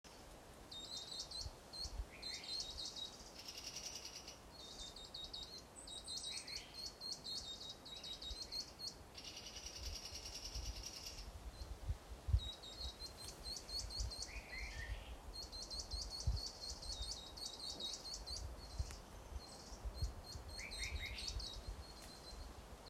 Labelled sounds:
White-browed Fulvetta (Fulvetta vinipectus)
- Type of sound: call
- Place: Zhoucheng - Huadianba, Dali, Yunnan, China
- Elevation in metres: 2600
- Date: 2021-11-21 13:32